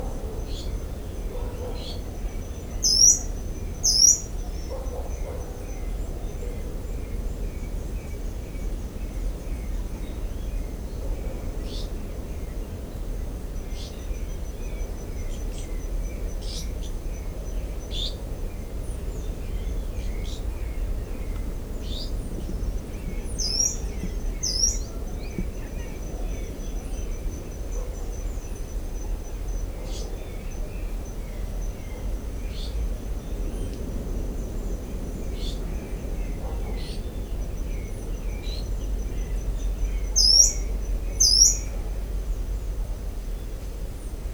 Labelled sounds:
Ochre-lored Flatbill (Tolmomyias flaviventris)
- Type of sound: call
- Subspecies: flaviventris
- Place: Ilha do Pontal, Piratininga, Niterói, Brazil
- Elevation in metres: 0
- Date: 2020-11-11 06:45